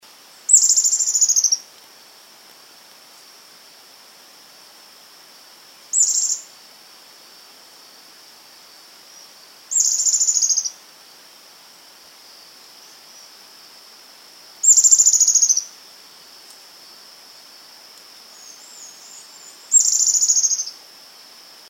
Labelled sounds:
Ornate Stipplethroat (Epinecrophylla ornata)
- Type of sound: song
- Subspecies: meridionalis
- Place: San Pedro, Cuzco, Peru
- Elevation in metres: 1400
- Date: 2003-06-01 08:00